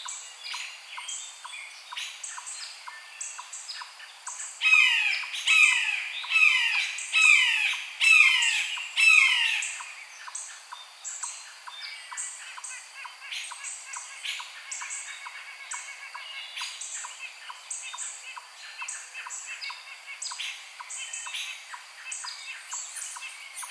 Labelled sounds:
Red-shouldered Hawk (Buteo lineatus)
- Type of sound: song
- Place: Hendrix Habitat - Fairview, Williamson County, Tennessee, United States
- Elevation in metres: 260
- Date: 2020-05-26 06:00
- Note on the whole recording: Trying to find out what "knocking" bird call is. I believe there is a hawk at 41 seconds